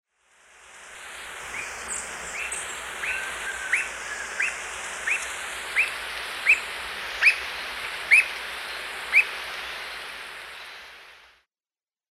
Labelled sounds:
Squirrel Cuckoo (Piaya cayana)
- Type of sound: song
- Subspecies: nigricrissa
- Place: Santo Domingo: Chiriboga road at 1800-1900 m, Ecuador
- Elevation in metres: 1700